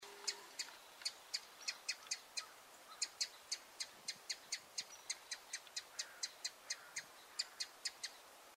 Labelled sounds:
Pacific Wren (Troglodytes pacificus)
- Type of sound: call, song
- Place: Abbotsford, Fraser Valley, British Columbia, Canada
- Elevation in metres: 10
- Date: 2015-12-28 14:00